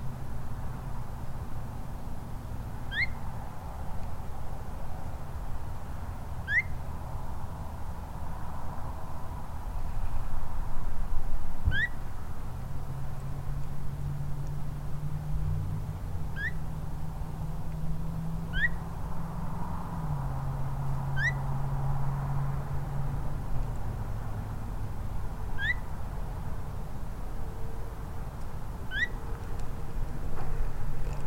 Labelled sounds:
Phainopepla (Phainopepla nitens)
- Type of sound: call